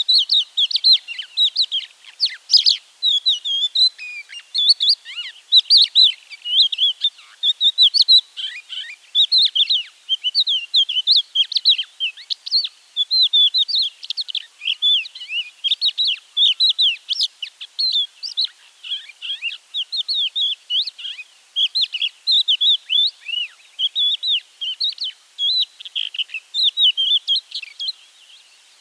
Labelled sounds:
Thekla's Lark (Galerida theklae)